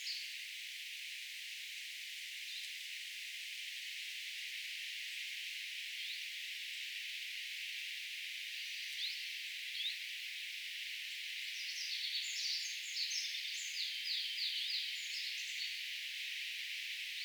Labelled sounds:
Olive-backed Pipit (Anthus hodgsoni)
- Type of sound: song